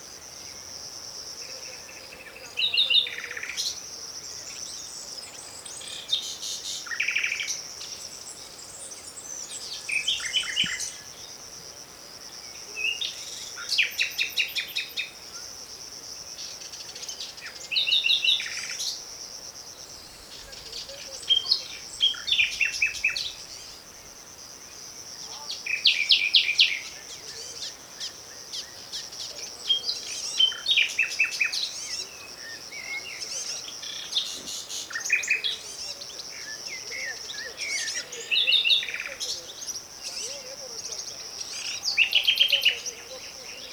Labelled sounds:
Common Nightingale (Luscinia megarhynchos)
- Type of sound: song